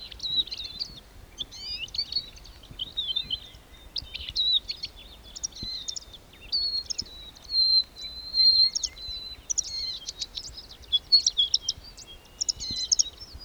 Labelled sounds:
Melodious Lark (Mirafra cheniana)